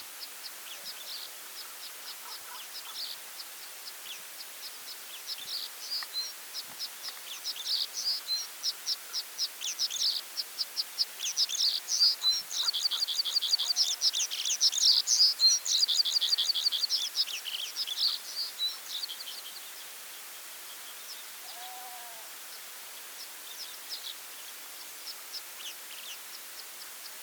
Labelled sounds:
Blyth's Pipit (Anthus godlewskii)
- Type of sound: song